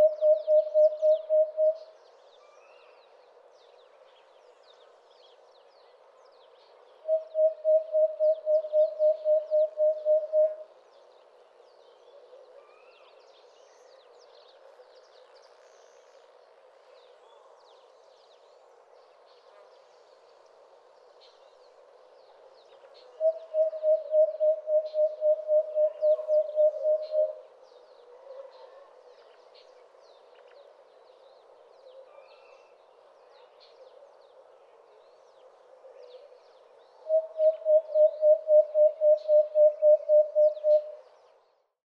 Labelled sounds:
Acacia Pied Barbet (Tricholaema leucomelas)
- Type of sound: song